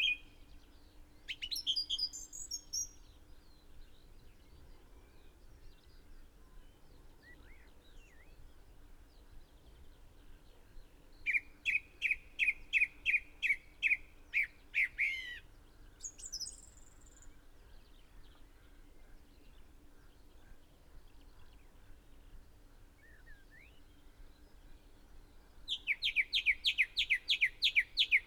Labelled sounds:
Song Thrush (Turdus philomelos)
- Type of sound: song